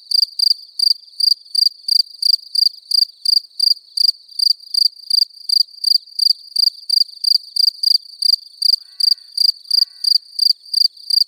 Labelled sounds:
Field Cricket (Gryllus campestris)
- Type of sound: calling song